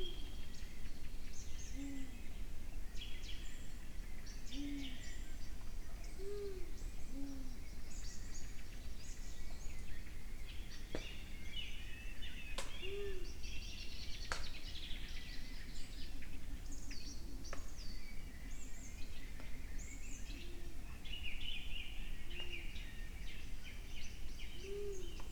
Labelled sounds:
Long-eared Owl (Asio otus)
- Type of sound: song